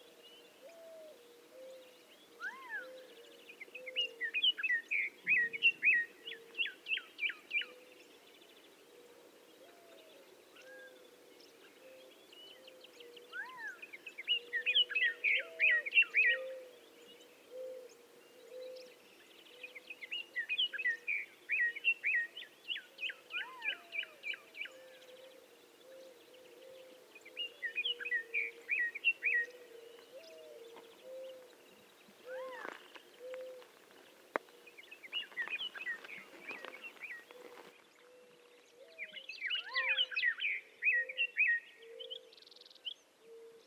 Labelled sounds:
Scott's Oriole (Icterus parisorum)
- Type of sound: dawn song